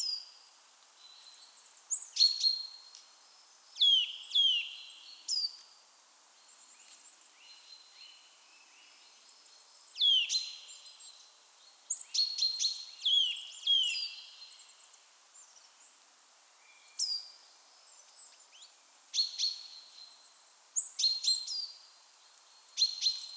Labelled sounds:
Eurasian Nuthatch (Sitta europaea)